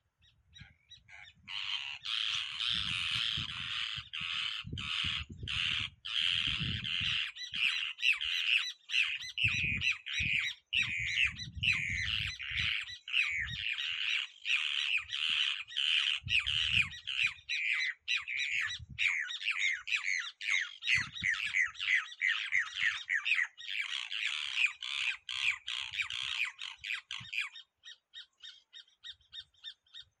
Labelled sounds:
Brown Cacholote (Pseudoseisura lophotes)
- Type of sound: duet, song
- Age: adult
- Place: Colonia Hugues, Departamento Colón, Entre Ríos, Argentina
- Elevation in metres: 20
- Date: 2021-03-21 17:30